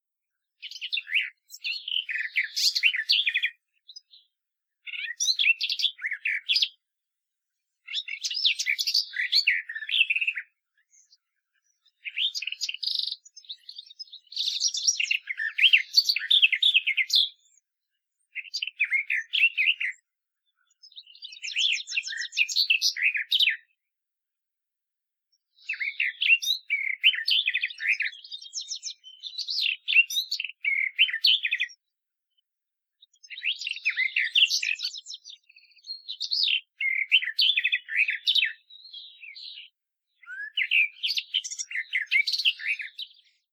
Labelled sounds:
Barred Warbler (Curruca nisoria)
- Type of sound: song
- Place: Bienen, Rees, Nordrhein-Westfalen, Germany
- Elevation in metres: 20
- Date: 2016-06-26 12:17